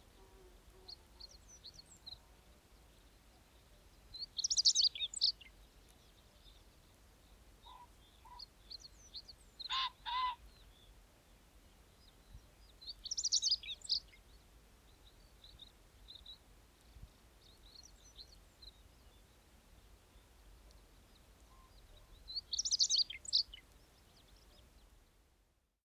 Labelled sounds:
Chestnut-eared Bunting (Emberiza fucata)
- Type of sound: song